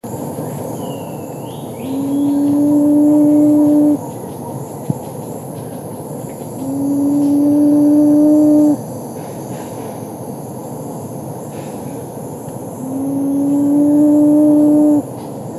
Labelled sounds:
Rufous-vented Ground Cuckoo (Neomorphus geoffroyi)
- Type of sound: song
- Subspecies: salvini
- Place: Pipeline Road, Colon, Panama
- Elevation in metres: 200
- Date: 2010-04-25 10:00
- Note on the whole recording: singing 3m off the ground. Then dropped to the ground to join the female and followed her into the bushes quiverring his wings